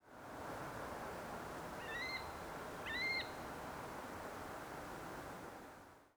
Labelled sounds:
Little Grebe (Tachybaptus ruficollis)
- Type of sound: nocturnal flight call
- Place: Holmfirth, West Yorkshire, England, United Kingdom
- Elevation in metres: 150
- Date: 2023-05-16 23:04